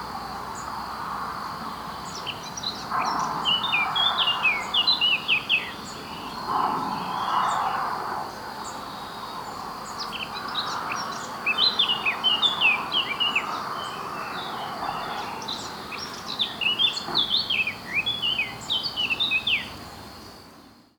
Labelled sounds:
Eurasian Blackcap (Sylvia atricapilla)
- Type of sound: song